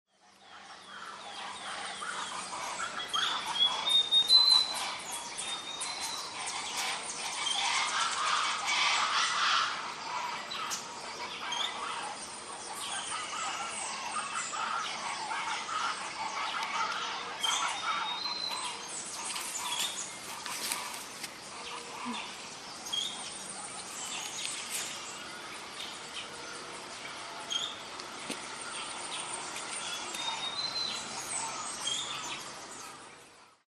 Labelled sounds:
Grey-and-gold Warbler (Myiothlypis fraseri)
- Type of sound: song
- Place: Balsas, Balsas, El Oro, Ecuador
- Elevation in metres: 950
- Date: 2020-02-15 08:30